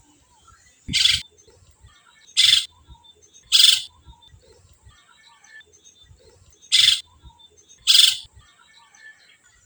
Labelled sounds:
Red-crowned Woodpecker (Melanerpes rubricapillus)
- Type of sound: aberrant, song
- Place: Taratara, Venezuela
- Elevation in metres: 40
- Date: 2020-12-10 09:00